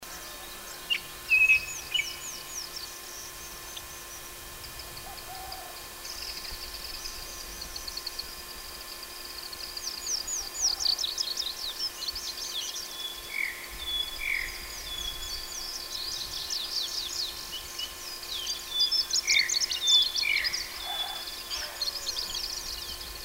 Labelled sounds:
Crested Drongo (Dicrurus forficatus)
- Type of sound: song
- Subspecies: forficatus
- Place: La Table National Park, Tulear, Madagascar
- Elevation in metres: 10
- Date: 2013-12-26 07:30